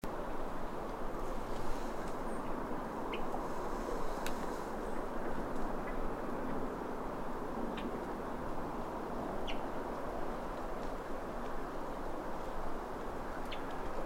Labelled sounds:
Hermit Thrush (Catharus guttatus)
- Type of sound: call
- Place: Swan Lake, Victoria, Vancouver Island, BC, Canada
- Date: 2012-11-11 08:22
- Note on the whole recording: 2 HETH giving chup calls in series; none of the chup calls were from VATH. Recorded on a Marantz PMD661 recorder using a Sennheiser ME66 microphone